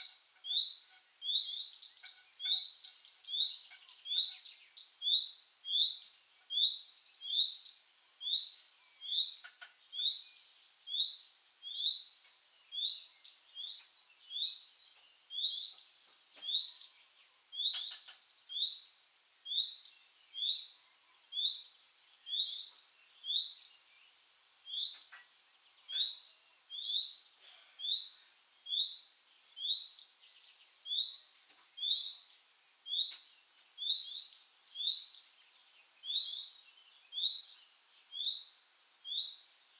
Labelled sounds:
Common Redstart (Phoenicurus phoenicurus)
- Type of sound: call